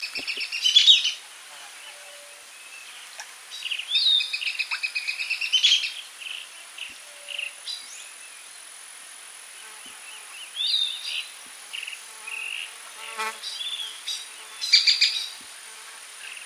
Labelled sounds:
Mouse-colored Tyrannulet (Phaeomyias murina)
- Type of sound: call, song
- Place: Kourou, Guatemala, French Guiana
- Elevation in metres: 10
- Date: 2018-11-22 10:30